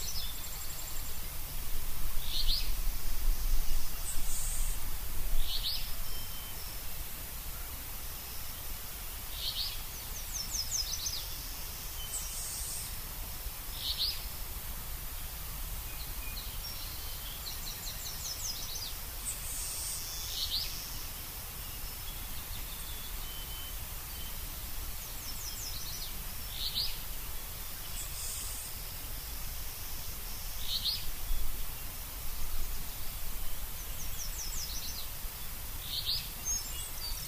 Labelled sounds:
Alder Flycatcher (Empidonax alnorum)
- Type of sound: song